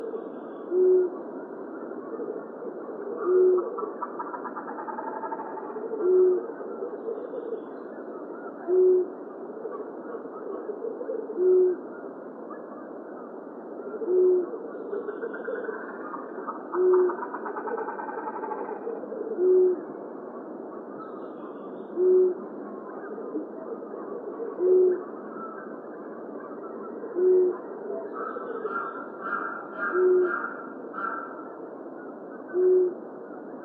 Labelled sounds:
Long-eared Owl (Asio otus)
- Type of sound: song
- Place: Kvaløya, Tromsø, Norway
- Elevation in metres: 6
- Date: 2016-05-03 01:00
- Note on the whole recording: Hidden location. Spruce plantation close to the sea shore. H5 and Telinga stereo left overnight